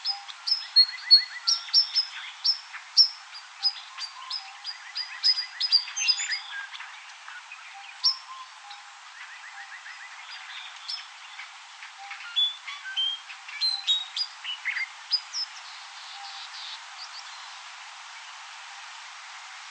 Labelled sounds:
Sharpe's Starling (Poeoptera sharpii)